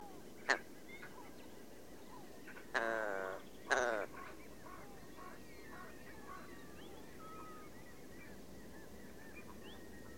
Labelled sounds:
Willow Ptarmigan (Lagopus lagopus)
- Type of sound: song, display song, feeding
- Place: Brensholmen, Norway
- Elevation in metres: 20
- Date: 2012-04-15 06:20
- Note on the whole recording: Telinga stereo H4n -6C